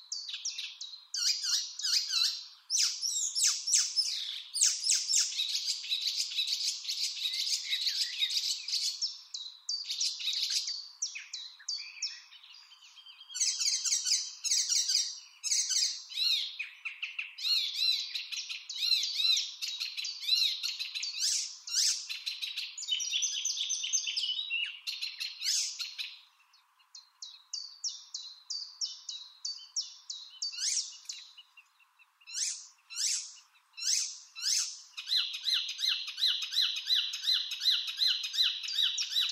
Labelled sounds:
Icterine Warbler (Hippolais icterina)
- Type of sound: song